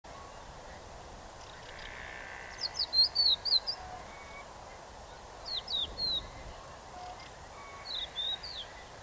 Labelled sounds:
Crested Lark (Galerida cristata)
- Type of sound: flight call
- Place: espartinas, sevilla, andalucía, Spain
- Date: 2017-01-13